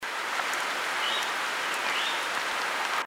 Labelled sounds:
Bar-bellied Woodpecker (Veniliornis nigriceps)
- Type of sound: Call
- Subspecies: equifasciatus
- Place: Finca Buenos Aires, vereda Cocora (Quebrada Cardenas), Quindio, Colombia
- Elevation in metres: 3700
- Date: 1998-11-27 12:00